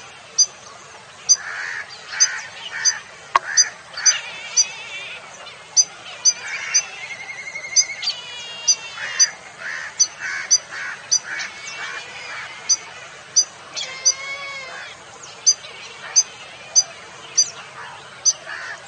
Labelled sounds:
Broad-tailed Grassbird (Schoenicola platyurus)